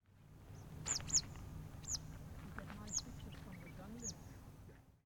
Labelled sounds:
Citrine Wagtail (Motacilla citreola)
- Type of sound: flight call
- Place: Ain al-Fayda, Abu Dhabi, United Arab Emirates
- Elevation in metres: 220
- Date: 2020-12-03 09:00
- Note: One flying up from close to edge of channel